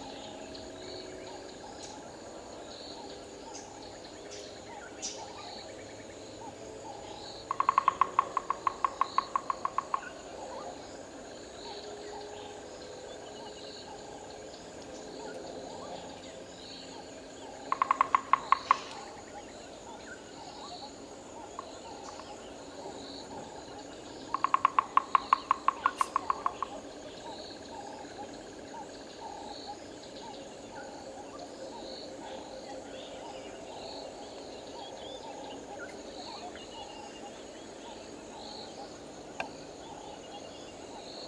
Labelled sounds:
Bearded Woodpecker (Chloropicus namaquus)
- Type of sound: drumming